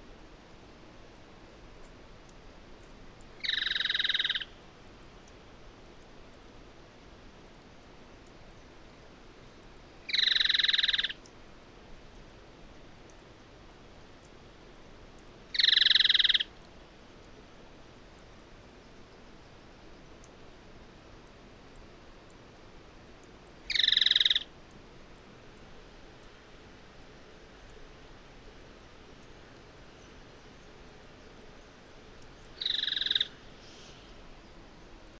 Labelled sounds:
Trilling Tapaculo (Scytalopus parvirostris)
- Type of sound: call